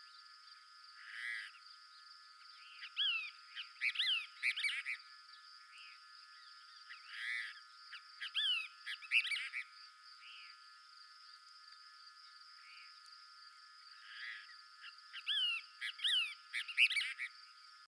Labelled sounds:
Cassin's Kingbird (Tyrannus vociferans)
- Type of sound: song